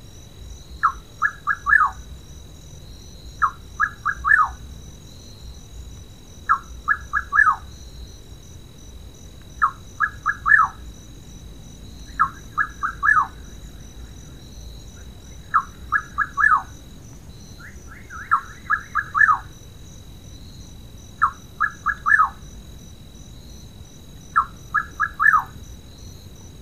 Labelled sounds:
Rufous Nightjar (Antrostomus rufus)